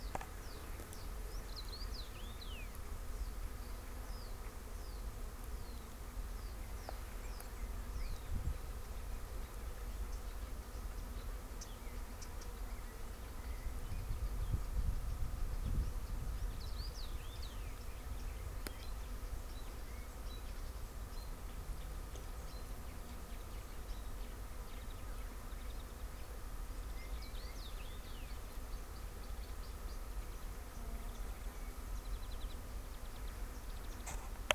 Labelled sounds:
Common Rosefinch (Carpodacus erythrinus)
- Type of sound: song
- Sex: male
- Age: adult
- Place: Tjälleviks mosse, Hönö Bohuslän, Sweden
- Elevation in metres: 2
- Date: 2023-06-11 08:42